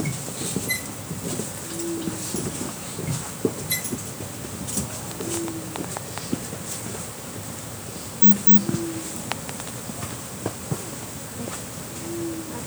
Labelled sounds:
White-faced Quail-Dove (Zentrygon albifacies)
- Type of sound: song
- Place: Parque Nacional Cerro Verde, El Salvador
- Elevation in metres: 2000
- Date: 2024-03-27 09:30